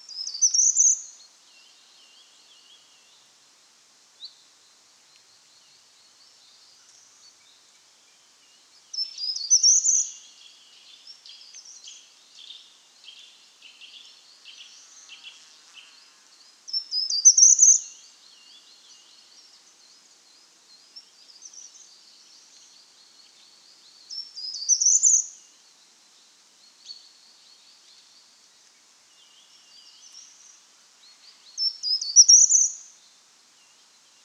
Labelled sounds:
Short-toed Treecreeper (Certhia brachydactyla)
- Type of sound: song